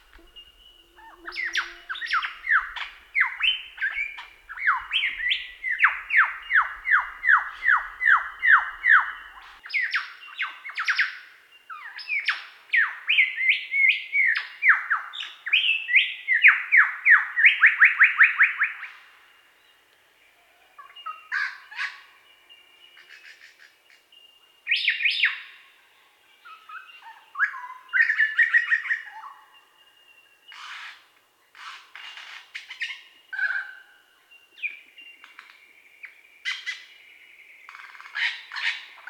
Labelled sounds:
Superb Lyrebird (Menura novaehollandiae)
- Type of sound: song